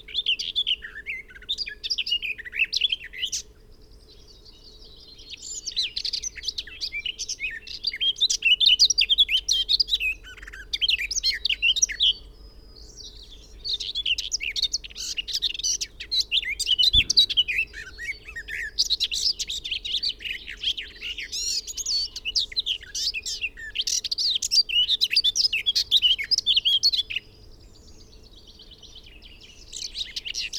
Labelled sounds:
Garden Warbler (Sylvia borin)
- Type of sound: song